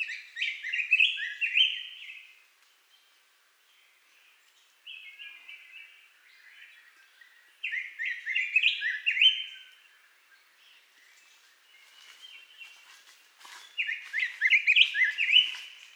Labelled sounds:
Yellow Grosbeak (Pheucticus chrysopeplus)
- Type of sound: song